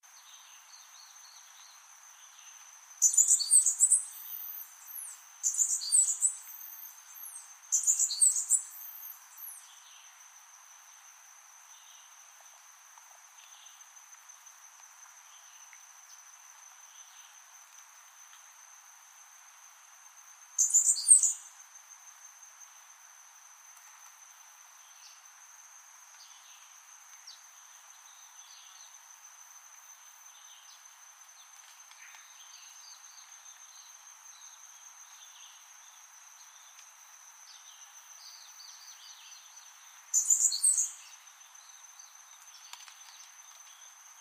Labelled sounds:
Sooty Grassquit (Asemospiza fuliginosa)
- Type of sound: song
- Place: Green Trail, Reserva Ecológica de Guapiaçu, RJ, Brazil
- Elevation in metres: 170
- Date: 2015-10-28 10:45